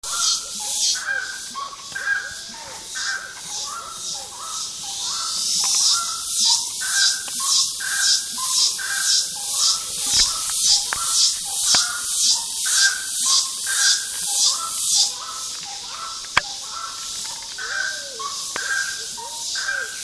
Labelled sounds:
Grey-cowled Wood Rail (Aramides cajaneus)
- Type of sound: song
- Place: La Candelaria, vereda El Guira (Tauramena, Casanare), Colombia
- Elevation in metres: 190
- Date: 2015-05-01 15:26